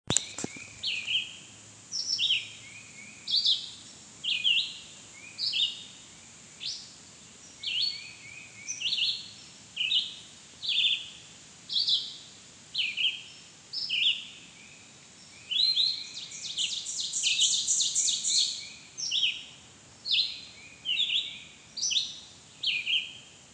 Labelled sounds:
Red-eyed Vireo (Vireo olivaceus)
- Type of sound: song
- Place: Millbury, Worcester, Massachusetts, United States
- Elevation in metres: 180
- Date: 2013-06-08 13:00
- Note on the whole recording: Natural vocalizations, no playback used. Other REV calling about 12 trees away very softly